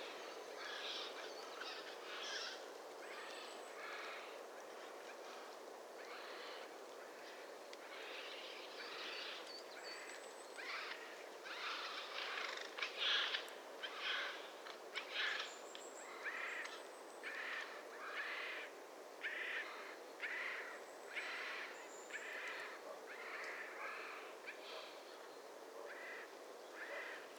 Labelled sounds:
Eurasian Jay (Garrulus glandarius)